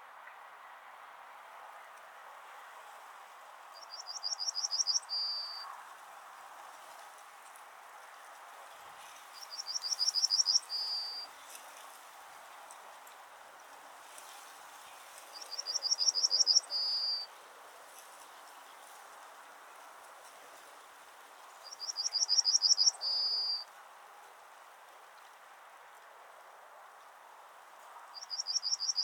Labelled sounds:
Yellowhammer (Emberiza citrinella)